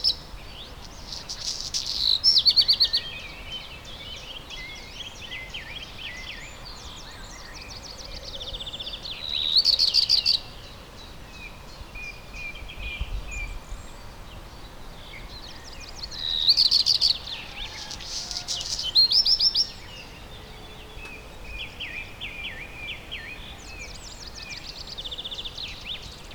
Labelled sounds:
Black Redstart (Phoenicurus ochruros)
- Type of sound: song